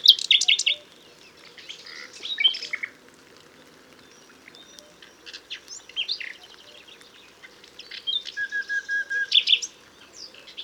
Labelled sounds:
Common Nightingale (Luscinia megarhynchos)